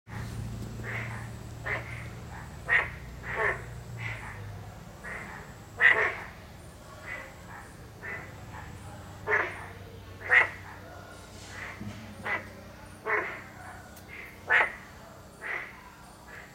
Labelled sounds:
Black-sided Woodfrog (Hylarana nigrovittata)
- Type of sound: territorial call
- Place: Măng Đen, Kon Plông District, Kon Tum, Vietnam
- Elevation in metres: 1200
- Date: 2024-02-04 20:35
- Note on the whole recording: Recording not modified. The frogs, c four individuals, were calling from a few small (max 2x2m) artificial concrete ponds on the driveway of a house, yet were not visible